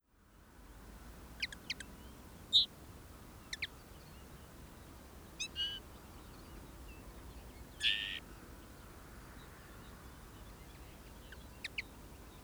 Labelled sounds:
Common Linnet (Linaria cannabina)
- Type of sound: call, song
- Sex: female, male
- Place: León (near Chozas de Arriba), León, Castilla y León, Spain
- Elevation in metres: 900
- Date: 2024-02-19 17:45